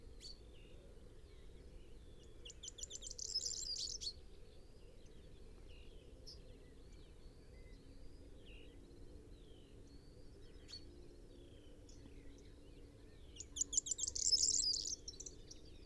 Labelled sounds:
Corn Bunting (Emberiza calandra)
- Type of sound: song
- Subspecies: calandra
- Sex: male
- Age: adult
- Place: Ryedale District (near West Lutton), North Yorkshire, England, United Kingdom
- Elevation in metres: 100
- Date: 2022-03-26 06:13